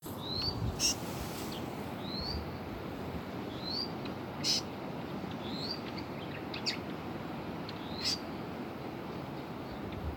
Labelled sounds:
Rufous-banded Honeyeater (Conopophila albogularis)
- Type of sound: call
- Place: Leanyer, City of Darwin, Northern Territory, Australia
- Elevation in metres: 10
- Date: 2022-10-23 07:26